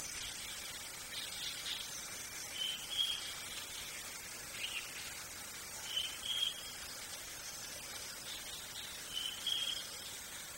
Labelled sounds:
Rufous-winged Philentoma (Philentoma pyrhoptera)
- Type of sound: song
- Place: Panti Bird Sanctuary, Johor, Malaysia
- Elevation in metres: 30
- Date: 2015-04-21 09:30